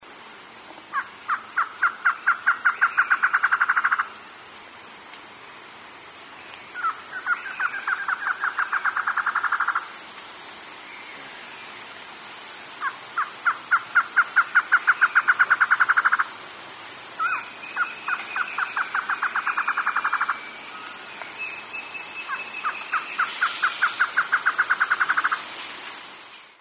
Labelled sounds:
Natterer's Slaty Antshrike (Thamnophilus stictocephalus)
- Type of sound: song
- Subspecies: stictocephalus
- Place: Serra dos Carajás. Road to Salobo, Brazil
- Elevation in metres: 660
- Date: 2002-01-30 07:48